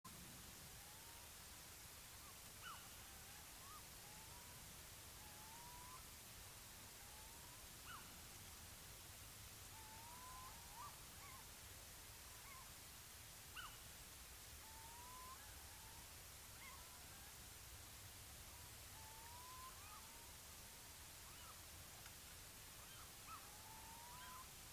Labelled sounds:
Little Owl (Athene noctua)
- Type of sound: call, song
- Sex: female, male
- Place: dehesa puñana, puebla del río, sevilla, andalucía, Spain
- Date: 2016-02-08
- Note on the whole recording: Parte 9 de 10. Songscape de mochuelo. Este paraje es de carácter privado por lo cual no es muy frecuentado por la gente, una de las razones de que sea uno de los lugares de Sevilla y Huelva más ricos en rapaces nocturnas. También se pueden observar gran cantidad de rastros y evidencias de micromamíferos, otro motivo de tal abundancia de estrigiformes. La finca consta de dos partes, una que se explota agrariamente y otra que tan sólo tiene cierta cantidad de ganado extensivo. Hay grandes y añosos pies de acebuche que proporcionan cobijo a los abundantes mochuelos que se escuchan en este audio (éstos árboles y los olivos domésticos de gran edad cultivados en régimen no intensivo son de su marcada preferencia). Los troncos están rodeados de macizos de matorral, sobre todo lentiscos, que las vacas mantienen controlados mediante su pastar haciendo que se formen islas de arbustos y claros entre ellas. También hay una zona rica en plantas aromáticas como tomillo aceitunero y romero. El songscape está tomado desde antes del anochecer hasta poco después del crepúsculo, momento en que se produce el relevo de los sonidos del día a los de la noche. Al principio las vocalizaciones de los mochuelos no son tan abundantes, pero justo después de anochecer alcanzan su punto álgido para disminuír en la última parte del audio de nuevo, cuando las aves tras haber marcado su territorio y establecido o reforzado sus vínculos de pareja salen a buscar comida. El paisaje sonoro lo comparten con los clásicos sonidos del anochecer en este ecosistema y época, o sea, las llamadas que producen las currucas capirotadas, mirlos y petirrojos antes de acomodarse para el sueño. En la última parte del songscape se escucha el grillo topo cantando destempladamente por las bajas temperaturas que reinan aún en la noche que si bien son demasiado altas para la época no lo son aún lo suficiente como para la óptima vida de estos insectos